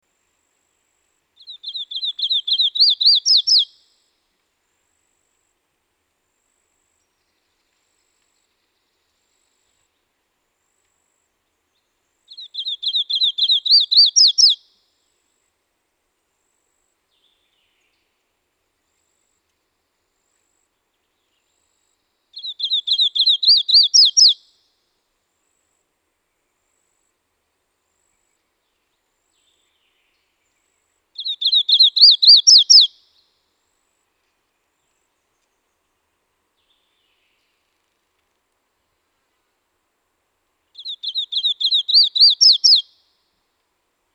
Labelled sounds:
Bahama Warbler (Setophaga flavescens)
- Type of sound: song
- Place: Lucayan Estates, West Grand Bahama, Bahamas
- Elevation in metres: 10
- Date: 2016-05-17 07:00
- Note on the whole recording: songs from a bird moving high (mostly along the trunks) of tall pine trees in open pine forest